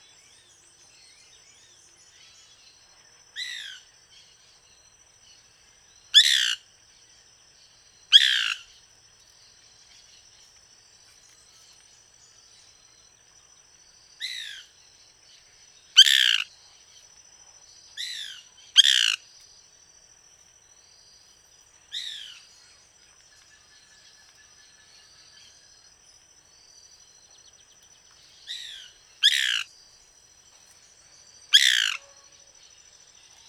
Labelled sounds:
White Woodpecker (Melanerpes candidus)
- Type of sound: call